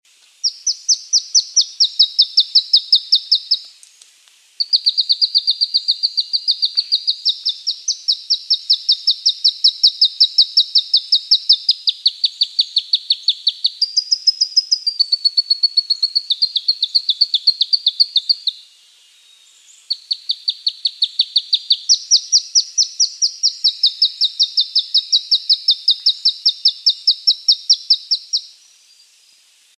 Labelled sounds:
Mountain Robin (Petroica bivittata)
- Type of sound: song
- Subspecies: caudata
- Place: Baliem Valley, Indonesia
- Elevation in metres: 3400
- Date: 2009-07-27